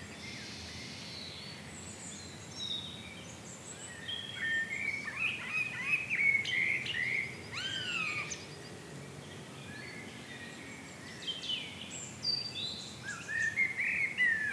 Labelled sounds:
Common Blackbird (Turdus merula)